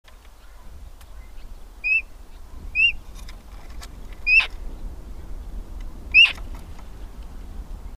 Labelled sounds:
Black-winged Kite (Elanus caeruleus)
- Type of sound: call, flight call
- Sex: female, male
- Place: espartinas, sevilla, andalucía, Spain
- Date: 2017-01-20